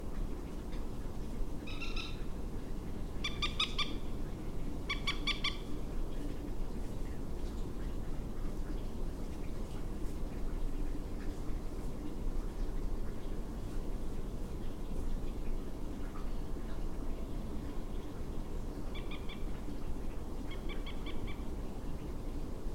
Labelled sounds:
Common Moorhen (Gallinula chloropus)
- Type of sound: nocturnal flight call
- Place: West Ealing, Greater London, England, United Kingdom
- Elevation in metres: 40
- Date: 2021-04-16 04:10